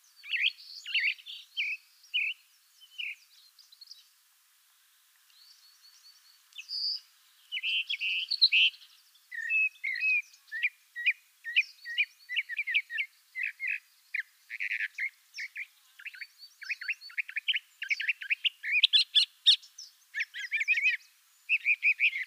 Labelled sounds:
Northern Mockingbird (Mimus polyglottos)
- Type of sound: song